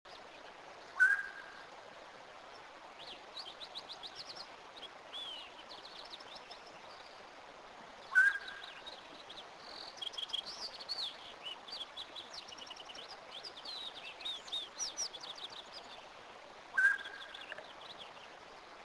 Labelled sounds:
Mountain Quail (Oreortyx pictus)
- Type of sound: call
- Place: south of Echo Lake, Plumas Co., CA, United States
- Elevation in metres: 1900
- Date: 2011-07-03 08:30